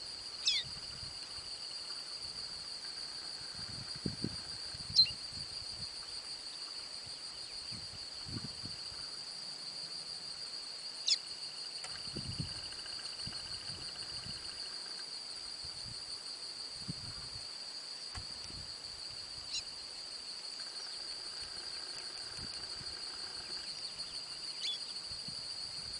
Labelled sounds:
Black-bellied Seedeater (Sporophila melanogaster)
- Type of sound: song
- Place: Cambará do Sul, Rio Grande do Sul, Brazil
- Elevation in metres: 950
- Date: 2011-11-28 06:55